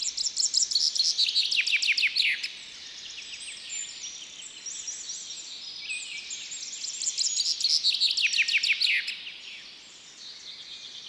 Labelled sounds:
Common Chaffinch (Fringilla coelebs)
- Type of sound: song